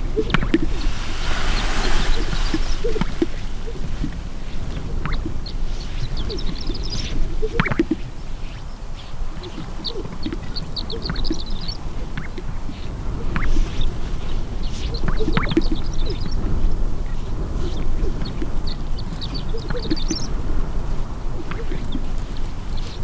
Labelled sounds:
Sage Grouse (Centrocercus urophasianus)
- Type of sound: song